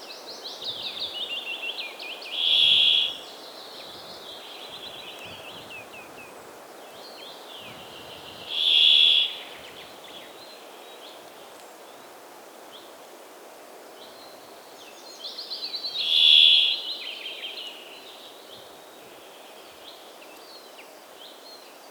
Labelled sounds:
Brambling (Fringilla montifringilla)
- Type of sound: song